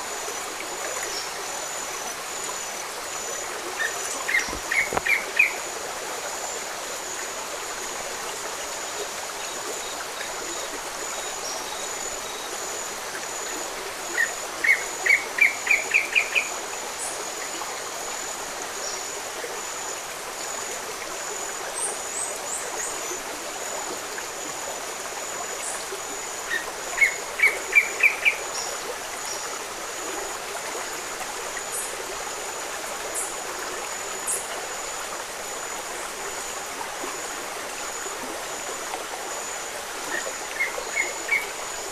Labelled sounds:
Black Antbird (Cercomacroides serva)
- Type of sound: song